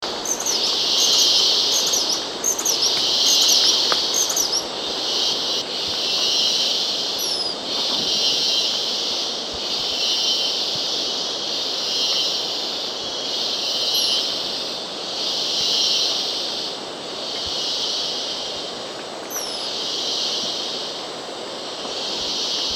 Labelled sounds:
White-whiskered Puffbird (Malacoptila panamensis)
- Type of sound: call
- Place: Quebrada Gonzalez, Braulio Carrillo NP, Limon, Costa Rica
- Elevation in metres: 500
- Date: 2019-07-21 07:00